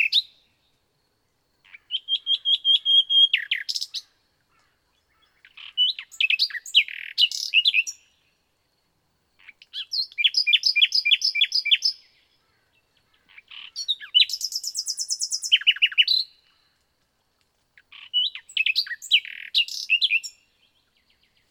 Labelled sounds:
Common Nightingale (Luscinia megarhynchos)
- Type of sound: song